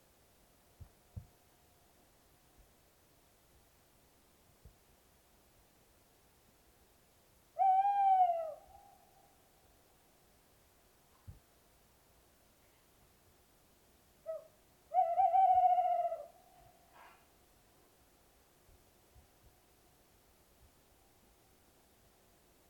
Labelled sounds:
Tawny Owl (Strix aluco)
- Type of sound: song